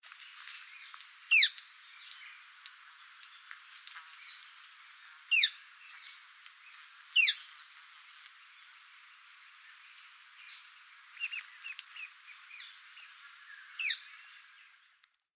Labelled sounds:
Silvery-flanked Antwren (Myrmotherula luctuosa)
- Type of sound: call
- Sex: male
- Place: Reserva Ecológica de Guapi Açu (REGUA), RJ, Brazil
- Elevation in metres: 30
- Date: 2015-10-09 16:40